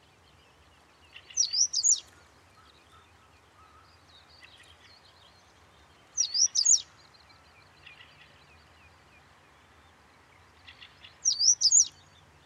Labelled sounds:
Citrine Wagtail (Motacilla citreola)
- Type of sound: song